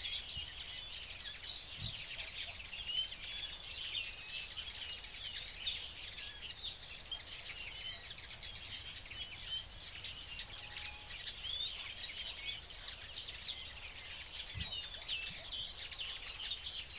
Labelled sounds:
Common Linnet (Linaria cannabina)